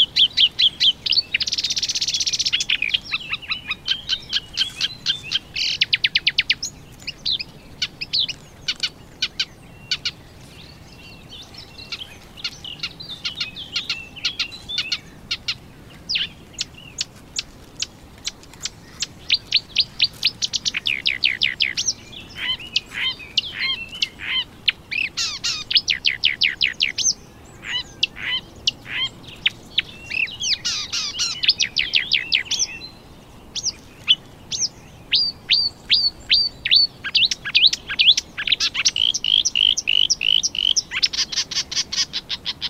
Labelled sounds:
Marsh Warbler (Acrocephalus palustris)
- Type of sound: song